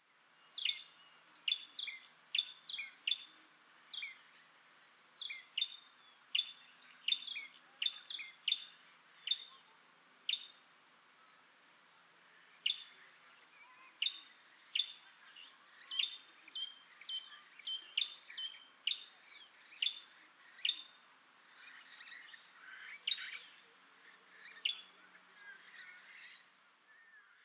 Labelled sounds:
Singing Cisticola (Cisticola cantans)
- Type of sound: song
- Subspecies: swanzii
- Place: Station de recherche de SOTUBA, Bamako, Mali
- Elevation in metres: 320
- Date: 2019-06-16 17:30
- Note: Same bird as XC481715; a second bird singing in background